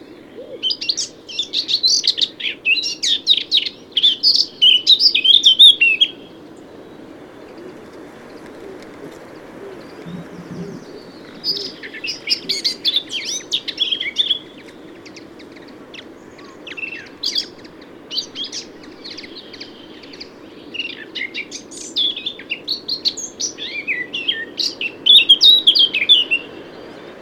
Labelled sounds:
Eurasian Blackcap (Sylvia atricapilla)
- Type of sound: song